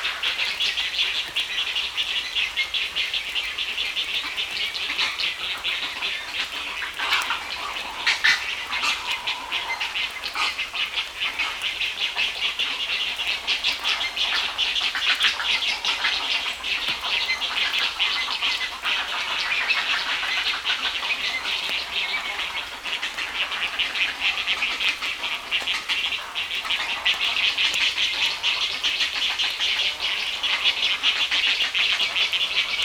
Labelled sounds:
Grey Heron (Ardea cinerea)